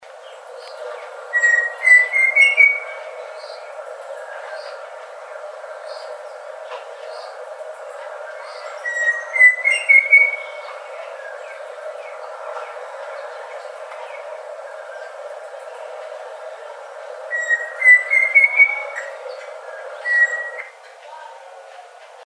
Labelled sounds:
Pheasant Cuckoo (Dromococcyx phasianellus)
- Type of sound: song
- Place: Agua de Dios, Cundinamarca, Colombia
- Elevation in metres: 380
- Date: 2013-04-03 06:30